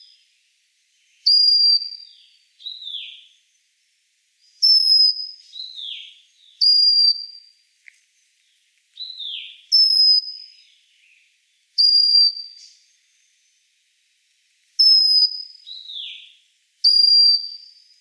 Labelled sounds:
Pygmy Cupwing (Pnoepyga pusilla)
- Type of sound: call